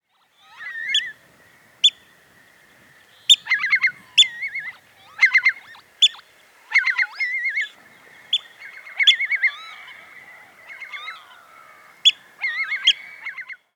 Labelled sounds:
Eurasian Oystercatcher (Haematopus ostralegus)
- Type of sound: alarm call
- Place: Säräisniemi, Vaala, Kainuu, Finland
- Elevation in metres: 130
- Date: 2022-05-24 05:42